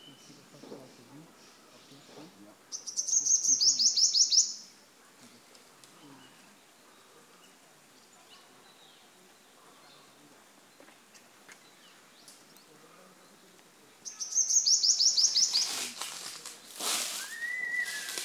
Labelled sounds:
Purple Sunbird (Cinnyris asiaticus)
- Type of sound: song